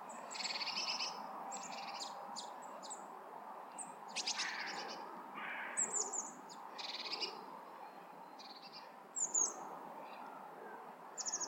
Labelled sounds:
Eurasian Blue Tit (Cyanistes caeruleus)
- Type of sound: call